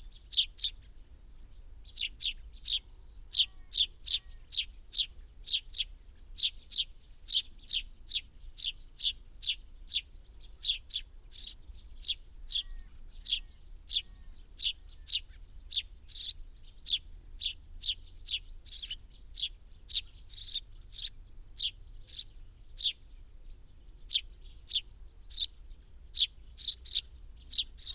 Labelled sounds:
Eurasian Tree Sparrow (Passer montanus)
- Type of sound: call